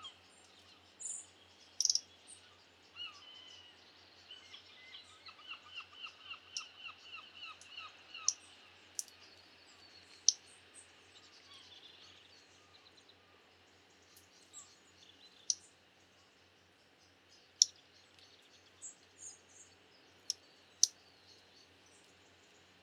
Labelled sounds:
Red-breasted Flycatcher (Ficedula parva)
- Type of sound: call